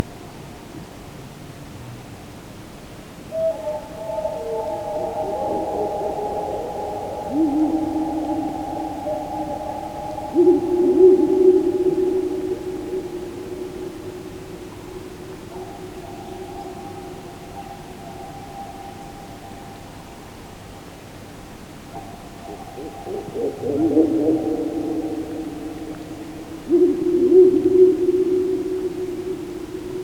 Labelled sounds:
Ural Owl (Strix uralensis)
- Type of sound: song
- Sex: female, male
- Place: Gisslaren, Uppland, Sweden
- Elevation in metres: 30
- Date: 2021-03-13 19:47
- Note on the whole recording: Herr slaguggla har den klara mörka rösten och fru slaguggla har den hesa rösten